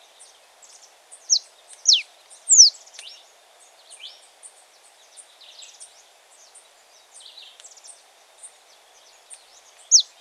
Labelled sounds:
Ringed Warbling Finch (Microspingus torquatus)